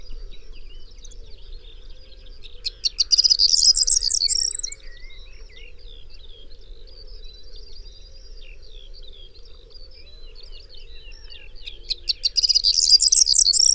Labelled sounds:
Corn Bunting (Emberiza calandra)
- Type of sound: song
- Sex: male
- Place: Ryedale District (near Helperthorpe), North Yorkshire, England, United Kingdom
- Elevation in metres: 80
- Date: 2010-07-03 05:00